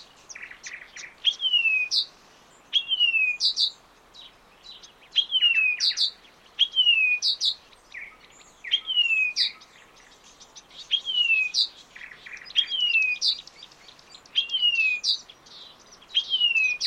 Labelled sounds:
Blyth's Reed Warbler (Acrocephalus dumetorum)
- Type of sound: song